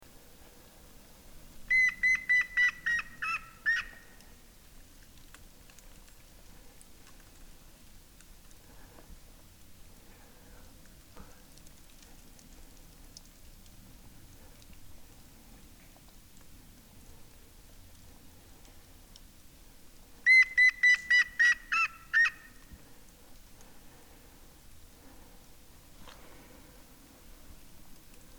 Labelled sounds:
Grey-headed Woodpecker (Picus canus)
- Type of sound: song
- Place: Nuuksion kansallispuisto (near Espoo), Helsinki, Uusimaa, Finland
- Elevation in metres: 80
- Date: 2010-03-07 09:00